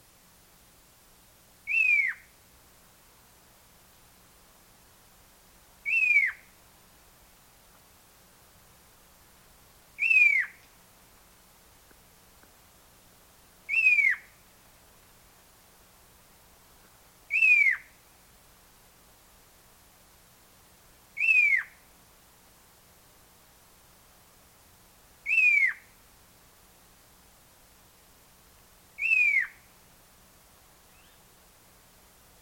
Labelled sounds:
Ocellated Tapaculo (Acropternis orthonyx)